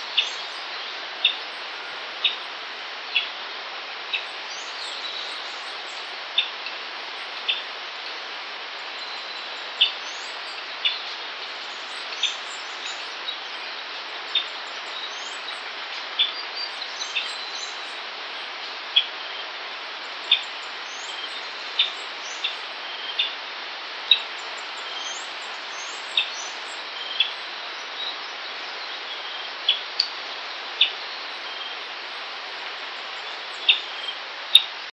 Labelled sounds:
Tooth-billed Tanager (Piranga lutea)
- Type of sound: call